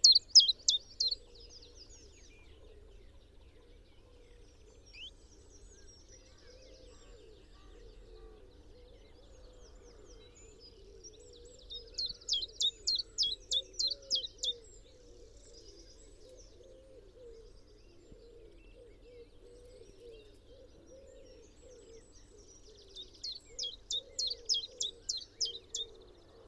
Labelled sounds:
Common Chiffchaff (Phylloscopus collybita)